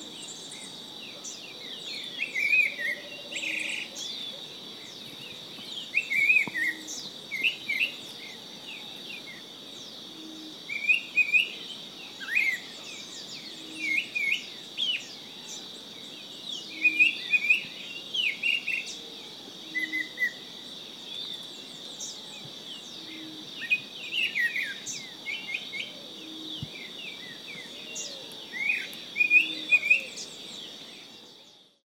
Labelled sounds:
Maranon Thrush (Turdus maranonicus)
- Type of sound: song